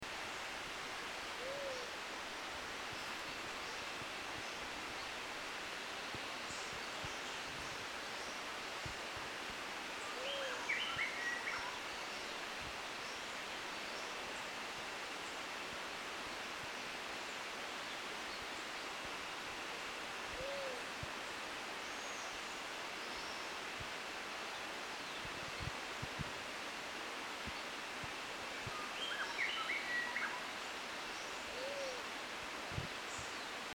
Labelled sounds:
Tolima Dove (Leptotila conoveri)
- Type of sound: song
- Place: Ibague, Tolima, Colombia
- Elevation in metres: 2000
- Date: 2008-02-17 10:35
- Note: 90%, bird not seen (another bird). Saw one Leptotila flying, but I think that the doves with this song, which we heard regularly, could be this species. Cf. sonograms of White-tipped dove and the Geotrygon which occur here